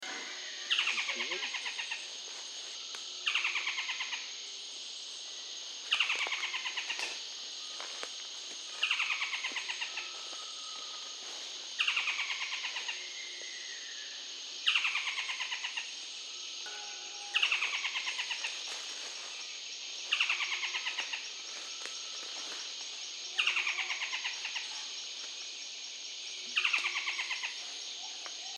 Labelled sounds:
Chiriqui Foliage-gleaner (Automolus exsertus)
- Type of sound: call
- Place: El Chorogo, Puerto Armuelles, Chiriquí, Panama
- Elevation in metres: 550
- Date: 2019-03-04 07:00